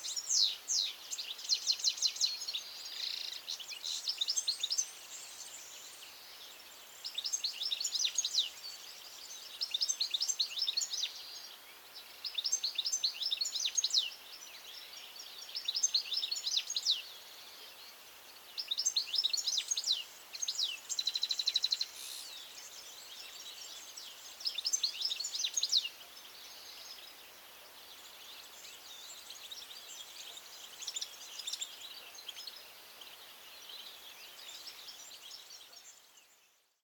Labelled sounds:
European Goldfinch (Carduelis carduelis)
- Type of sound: song